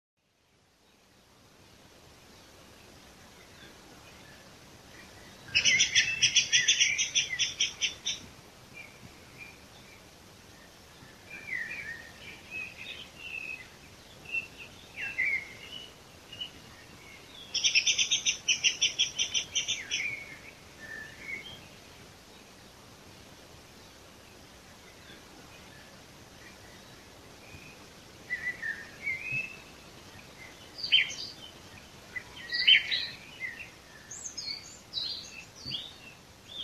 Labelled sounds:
Song Thrush (Turdus philomelos)
- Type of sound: alarm call, song
- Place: Borovata gora, Strelcha, Pazardzhik Province, Bulgaria
- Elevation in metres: 480
- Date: 2016-02-25 17:17